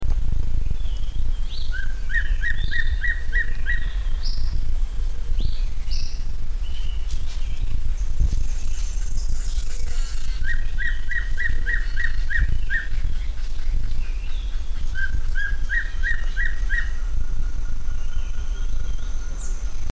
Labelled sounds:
Wing-barred Piprites (Piprites chloris)
- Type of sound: song
- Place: Morro de Calzada, San Martin, Peru
- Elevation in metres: 1100
- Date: 2005-02-15 10:00